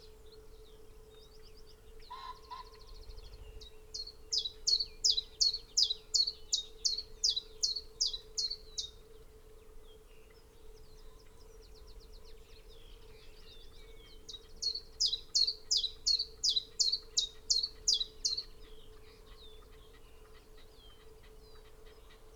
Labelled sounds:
Common Chiffchaff (Phylloscopus collybita)
- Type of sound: song